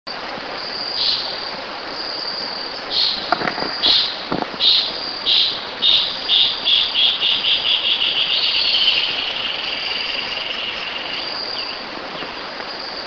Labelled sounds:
White-breasted Tapaculo (Eleoscytalopus indigoticus)
- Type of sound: song
- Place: Juquitiba, Brazil
- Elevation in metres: 680
- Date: 2010-02-27 08:00